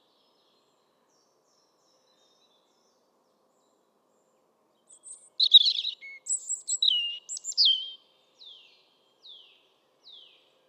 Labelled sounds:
European Robin (Erithacus rubecula)
- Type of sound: song